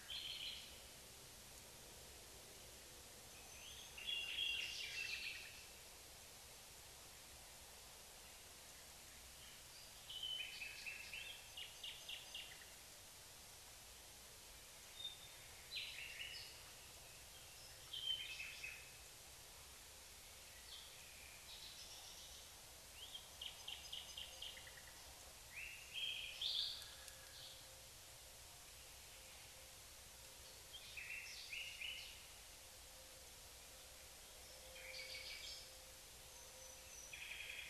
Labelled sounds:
Common Nightingale (Luscinia megarhynchos)
- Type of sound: song